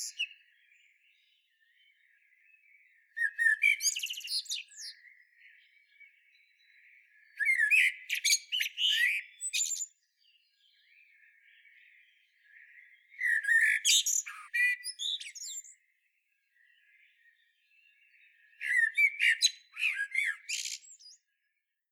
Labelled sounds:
Common Blackbird (Turdus merula)
- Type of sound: song